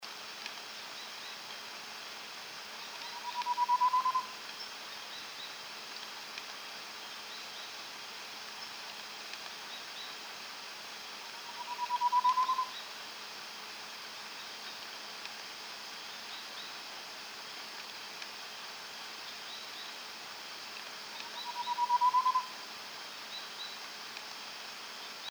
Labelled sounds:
Grey-naped Antpitta (Grallaria griseonucha)
- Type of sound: song
- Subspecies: griseonucha
- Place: PN Sierra Nevada (La Mucuy), Merida, Venezuela
- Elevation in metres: 2595
- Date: 2000-02-20 11:09
- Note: Response after playback. Second part from de previous cut